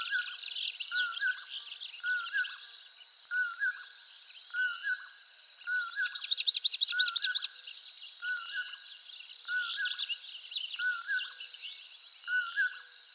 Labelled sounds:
Common Poorwill (Phalaenoptilus nuttallii)